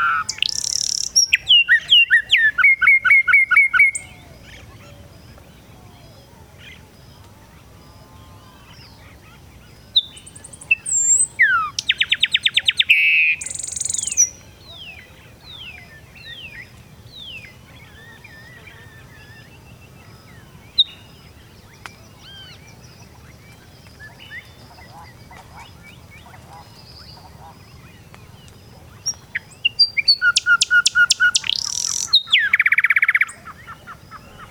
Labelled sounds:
Banded Wren (Thryophilus pleurostictus)
- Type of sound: song